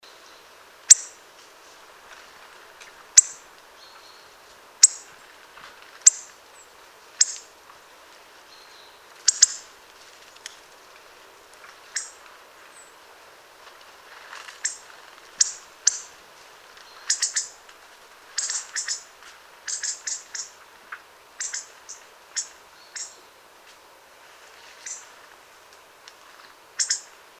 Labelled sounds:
Hawfinch (Coccothraustes coccothraustes)
- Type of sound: call
- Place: L'Anoia (near Veciana), Barcelona, Catalunya, Spain
- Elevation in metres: 750
- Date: 2017-12-19 15:15